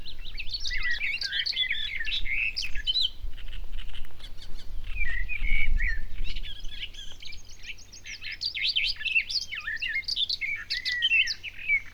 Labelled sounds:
Barred Warbler (Curruca nisoria)
- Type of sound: song
- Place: Brandenburg (near Schwedt/Oder), Gryfino County, Brandenburg, Germany
- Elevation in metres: 0
- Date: 2017-05-07 06:00